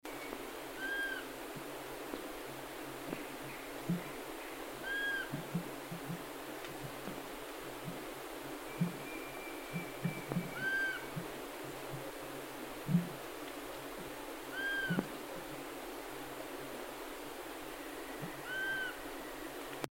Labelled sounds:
Swainson's Flycatcher (Myiarchus swainsoni)
- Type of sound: call
- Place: Serra do Mar State Park. Curucutú, Brazil
- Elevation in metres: 800
- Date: 2010-10-12 17:00